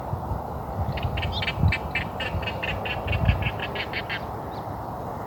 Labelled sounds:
Pacific Black Duck (Anas superciliosa)
- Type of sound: call
- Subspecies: superciliosa
- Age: adult
- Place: Knuckey Lagoon, Litchfield Municipality, Northern Territory, Australia
- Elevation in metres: 30
- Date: 2022-07-09 09:21